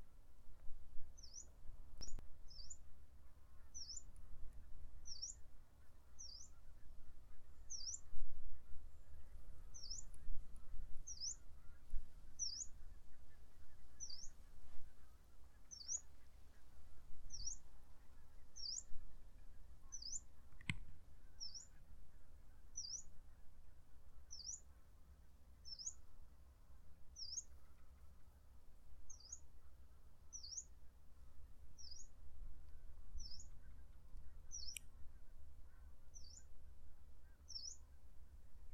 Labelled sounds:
Yellow-browed Warbler (Phylloscopus inornatus)
- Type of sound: call